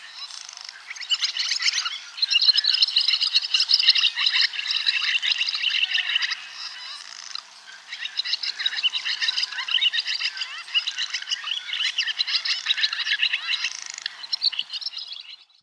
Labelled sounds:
Barn Swallow (Hirundo rustica)